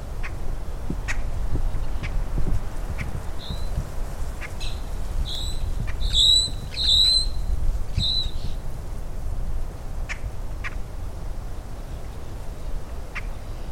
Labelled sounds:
Boat-tailed Grackle (Quiscalus major)